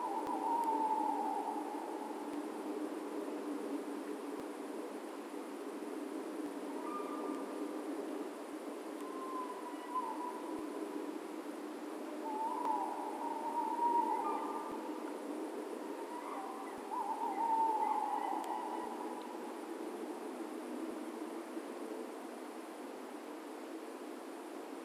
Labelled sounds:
Tawny Owl (Strix aluco)